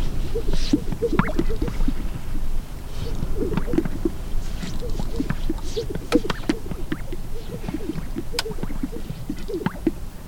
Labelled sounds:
Sage Grouse (Centrocercus urophasianus)
- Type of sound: song